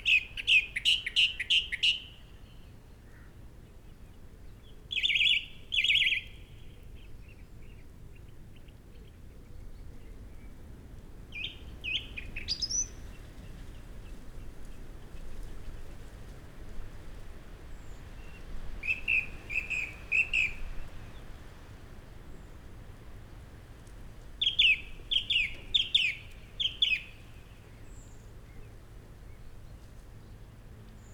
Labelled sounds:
Song Thrush (Turdus philomelos)
- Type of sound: song